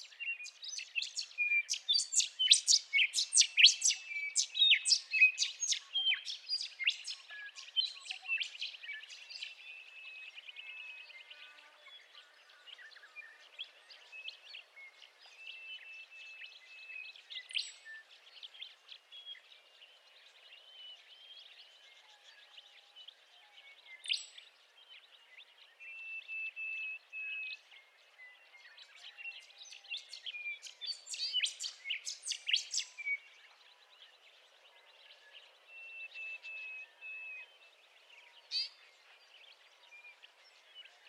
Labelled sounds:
Rufous Songlark (Cincloramphus mathewsi)
- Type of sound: song